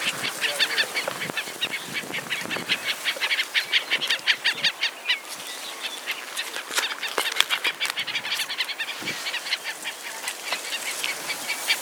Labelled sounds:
Black-necked Stilt (Himantopus mexicanus)
- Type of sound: call